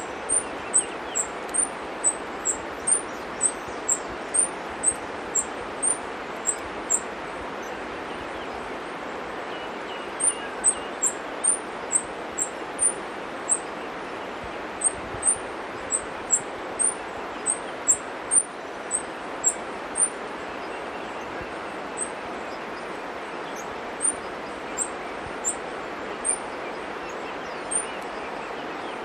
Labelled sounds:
Grey-chinned Hermit (Phaethornis griseogularis)